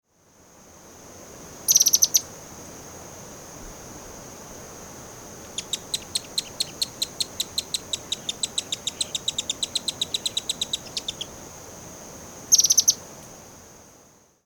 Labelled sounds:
White-crested Tyrannulet (Serpophaga subcristata)
- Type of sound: call, song
- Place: Laguna - Santa Catarina, Brazil
- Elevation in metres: 0
- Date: 2012-03-11 08:01